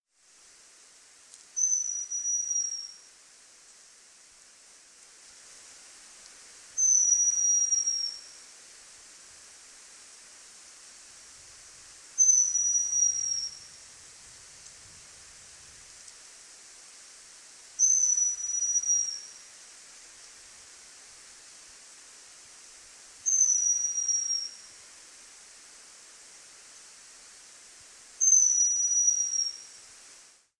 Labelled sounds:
Maroon-belted Chat-Tyrant (Ochthoeca thoracica)
- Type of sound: call